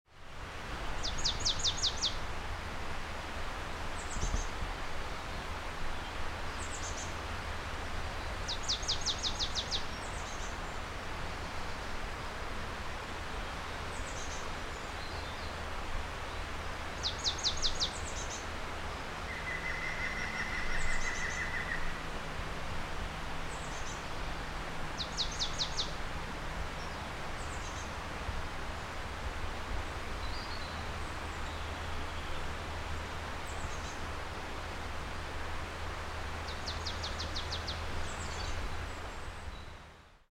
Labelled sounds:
Marsh Tit (Poecile palustris)
- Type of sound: song
- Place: domaine de Coudrée, Guidou, Sciez (74), France
- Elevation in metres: 380
- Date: 2013-04-16